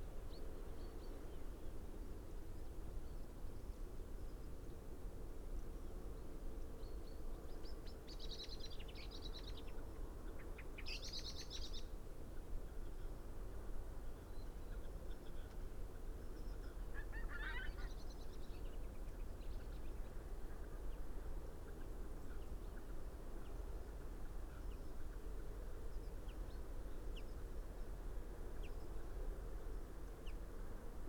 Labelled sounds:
Pink-footed Goose (Anser brachyrhynchus)